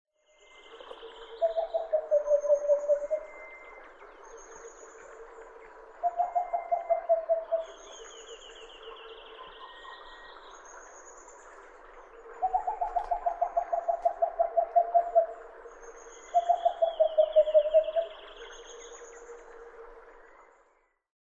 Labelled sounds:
Malagasy Coucal (Centropus toulou)
- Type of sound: song
- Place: Ranomafana National Park, Fianarantsoa, Madagascar
- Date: 2012-10-21 06:00